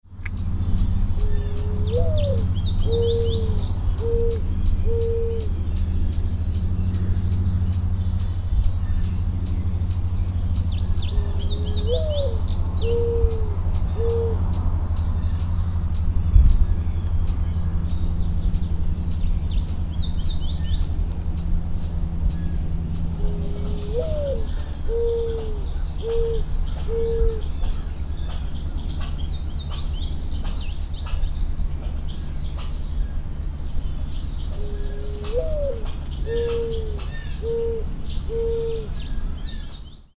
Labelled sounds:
Mourning Dove (Zenaida macroura)
- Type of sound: song
- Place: The Shack, North of Port Hope, Ontario, Canada
- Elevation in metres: 210
- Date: 2011-07-08 7:40